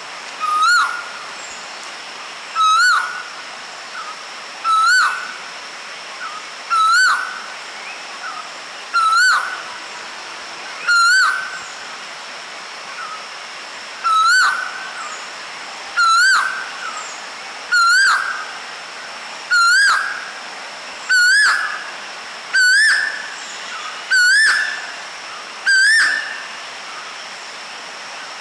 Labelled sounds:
Asian Koel (Eudynamys scolopaceus)
- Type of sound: song